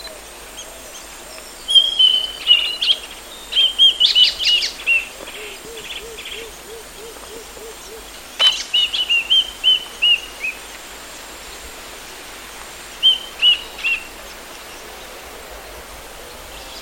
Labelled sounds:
Little Bronze Cuckoo (Chrysococcyx minutillus)
- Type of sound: call, song
- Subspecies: crassirostris
- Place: Yamdena, West Maluku Tenggara, Maluku, Indonesia
- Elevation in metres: 90
- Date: 2014-10-21 16:30
- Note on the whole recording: Pied Bronze Cuckoo split from Little Bronze with crassirostris on the Tanimbar Is and Kai Is and salvadorii on Babar